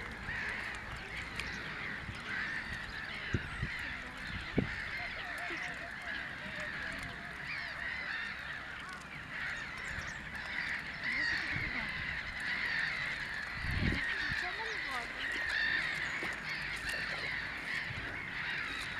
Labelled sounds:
Black-headed Gull (Chroicocephalus ridibundus)
- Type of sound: call